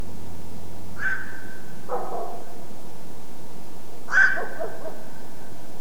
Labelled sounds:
Black-crowned Night Heron (Nycticorax nycticorax)
- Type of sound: nocturnal flight call
- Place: Beaumont-lès-Valence, Drôme, Auvergne-Rhône-Alpes, France
- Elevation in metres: 150
- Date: 2020-04-15 02:13